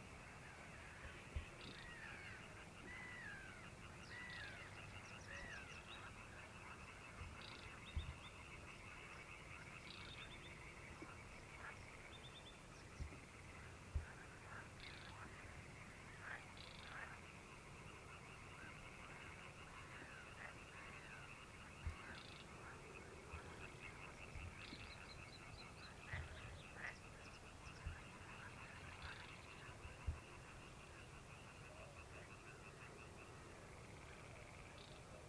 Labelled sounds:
Baillon's Crake (Zapornia pusilla)
- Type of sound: song